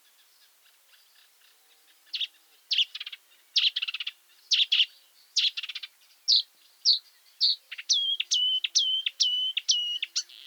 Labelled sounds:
Marsh Warbler (Acrocephalus palustris)
- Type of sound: song